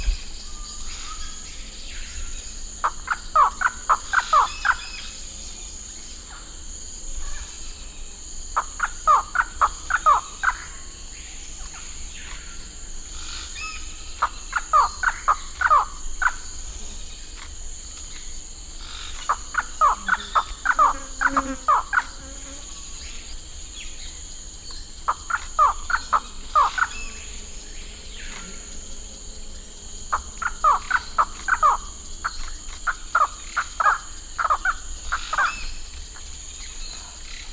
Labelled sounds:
Manu Antbird (Cercomacra manu)
- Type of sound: song
- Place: West of Nueva Esperanza, Federico Roman, Pando Department, Bolivia
- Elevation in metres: 140
- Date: 2021-08-22 16:52
- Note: in 4m high bamboo